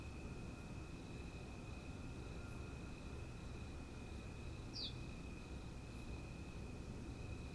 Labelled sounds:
Ortolan Bunting (Emberiza hortulana)
- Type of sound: nocturnal flight call
- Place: Saint-Junien, Haute-Vienne, Nouvelle-Aquitaine, France
- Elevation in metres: 220
- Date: 2022-08-17 00:10